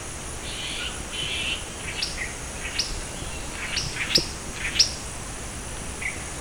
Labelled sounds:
Oceanic Flycatcher (Myiagra oceanica)
- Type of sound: song
- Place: Japanese Gun, Weno, Moen, Chuuk, Micronesia
- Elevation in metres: 70
- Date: 2015-04-27 07:00